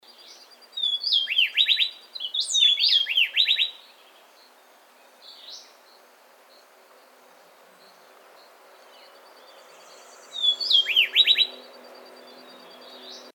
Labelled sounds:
Speckle-breasted Wren (Pheugopedius sclateri)
- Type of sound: song
- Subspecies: paucimaculatus
- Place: Ecuador Hills east of Puerto Cayo, Manabí, Ecuador
- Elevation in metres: 450
- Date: 2001-07-29 09:00